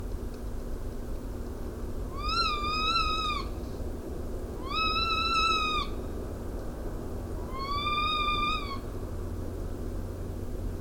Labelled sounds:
Northern Saw-whet Owl (Aegolius acadicus)
- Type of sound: call
- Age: adult
- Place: Cavan-Monaghan (near Millbrook), Peterborough County, Ontario, Canada
- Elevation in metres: 240
- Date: 2022-02-10 18:30
- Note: Unmodified recording, overwintering Saw-whet Owl, series of 3 loud "wails" recorded at remote (unattended) NFC station on outskirts of Millbrok Ontario. Deep snow but owl(s) possibly surviving on mice attracted to two feeding stations. One, possibly two birds recorded regularly since late October - "kew calls", "wails" throughout late fall and winter and "tooting" beginning in late January